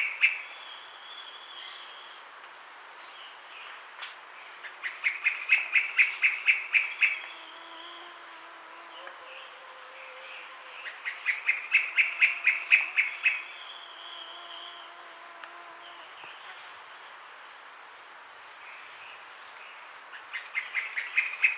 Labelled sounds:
White-collared Foliage-gleaner (Anabazenops fuscus)
- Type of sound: song